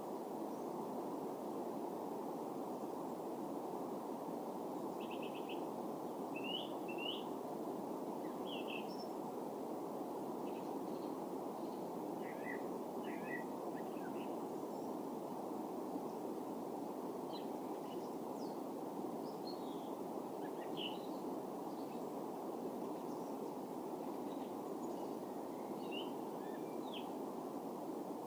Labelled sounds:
Common Blackbird (Turdus merula)
- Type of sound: song